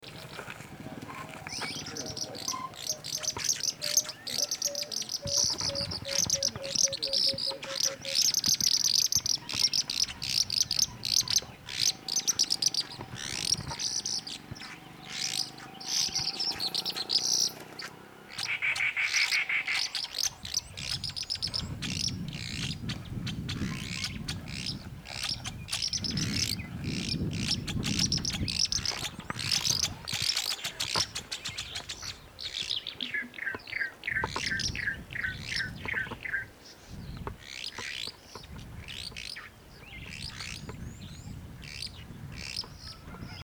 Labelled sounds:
White-crested Helmetshrike (Prionops plumatus)
- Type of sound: call
- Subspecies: cristatus
- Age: adult
- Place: 3km north of Kanyarkwat, West Pokot County, Kenya
- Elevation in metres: 1700
- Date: 2020-02-26 11:20